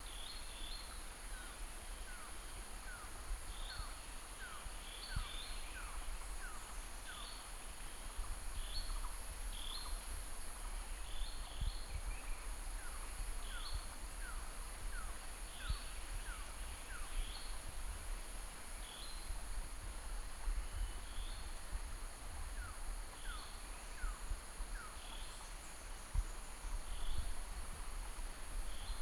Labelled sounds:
Red-headed Trogon (Harpactes erythrocephalus)
- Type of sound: song
- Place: Garbhanga Forest (near Guwahati), Kamrup Metropolitan, Assam, India
- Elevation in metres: 90
- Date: 2019-04-23 07:30